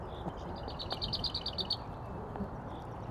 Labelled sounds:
Lesser Whitethroat (Curruca curruca)
- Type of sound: song
- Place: Naditychi, Mykolaivs'kyi district, Lviv Oblast, Ukraine
- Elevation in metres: 240
- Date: 2019-05-02 17:00